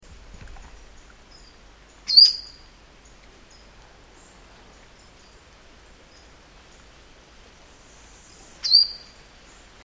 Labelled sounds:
Plain-brown Woodcreeper (Dendrocincla fuliginosa)
- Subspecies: ridgwayi
- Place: Tumbes reserved zone, Peru
- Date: 2008-06-27 12:00
- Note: 2 calls